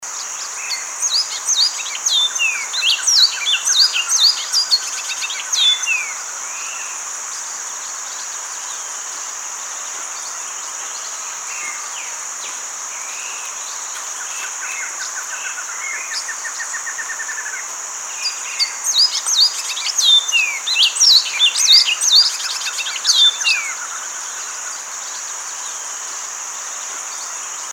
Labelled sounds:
Large-billed Seed Finch (Sporophila crassirostris)
- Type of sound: song
- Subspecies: crassirostris
- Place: Tobia, Cundinamarca, Colombia
- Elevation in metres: 700
- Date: 2007-11-06 09:00
- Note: Male singing from 6m up in a tree